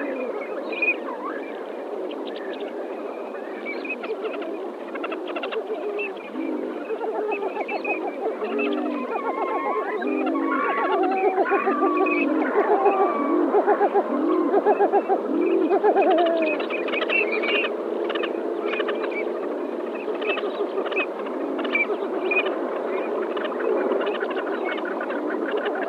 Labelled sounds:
Giant Coot (Fulica gigantea)
- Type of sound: call